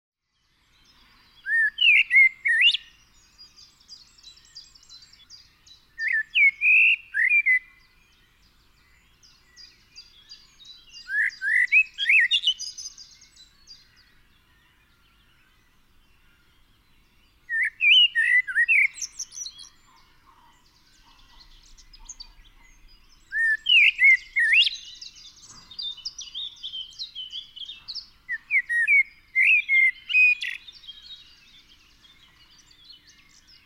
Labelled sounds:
Common Blackbird (Turdus merula)
- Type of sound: song
- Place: Broek De Naeyer (near Willebroek), Antwerpen, Vlaanderen, Belgium
- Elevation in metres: 0
- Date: 2021-04-28 09:00